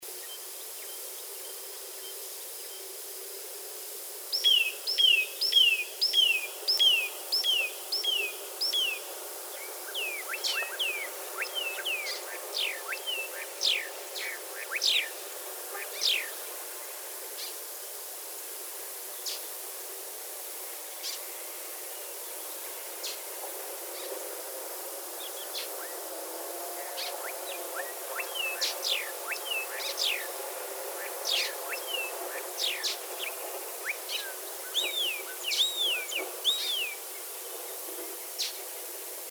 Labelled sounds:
Melodious Blackbird (Dives dives)
- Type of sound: song and duet
- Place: Near Jardin Botanico S of Puerto Morelos, Quintana Roo, Mexico
- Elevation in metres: 20
- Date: 1999-11-26 06:30
- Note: First songs from single bird, then duet (different pair?). Low stature humid Yucatan forest